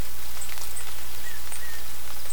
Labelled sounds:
Tawny Antpitta (Grallaria quitensis)
- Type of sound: song
- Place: Finca el Vergel, Vereda Toche, limite entre Cajamarca y Salento entre Quindio y Tolima, Colombia
- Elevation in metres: 3600
- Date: 2008-05-02 06:20
- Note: Ref OHM025A 1214. Subparamo. 200m del Mic. Vocalización Natural. Camino hacia la Primavera. Grabaciones realizadas en compañía de Diego Duque Montoya